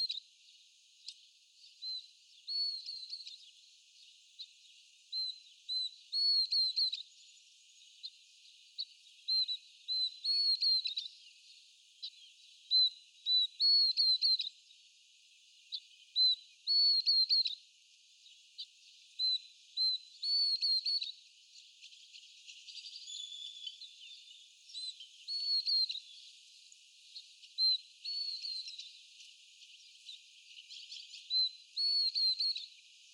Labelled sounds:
Northern Beardless Tyrannulet (Camptostoma imberbe)
- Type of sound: song